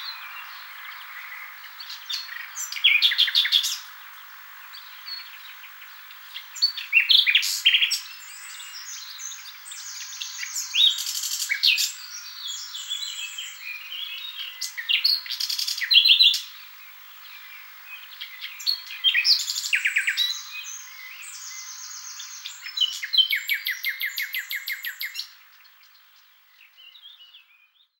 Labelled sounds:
Common Nightingale (Luscinia megarhynchos)
- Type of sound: song